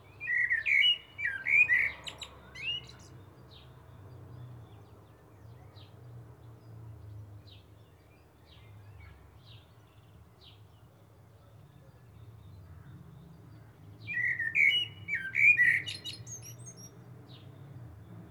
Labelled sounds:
Common Blackbird (Turdus merula)
- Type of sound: song